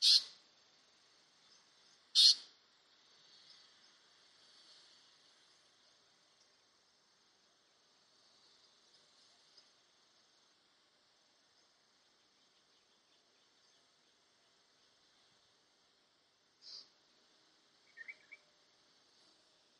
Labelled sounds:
Bay-backed Shrike (Lanius vittatus)